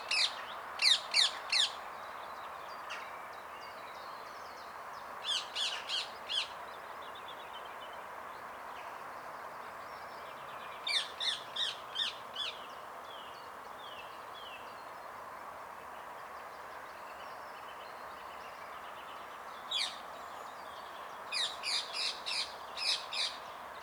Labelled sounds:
Rose-ringed Parakeet (Psittacula krameri)